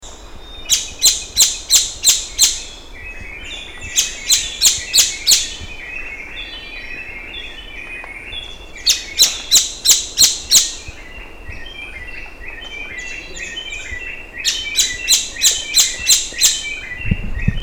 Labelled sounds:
Streak-capped Treehunter (Thripadectes virgaticeps)
- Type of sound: call
- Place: Distrito Metropolitano de Quito, Pichincha, Ecuador
- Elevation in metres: 1900
- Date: 2014-07-08 10:30